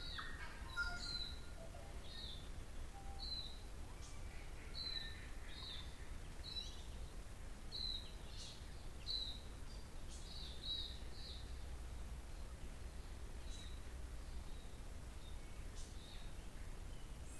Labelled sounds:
Stitchbird (Notiomystis cincta)
- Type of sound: call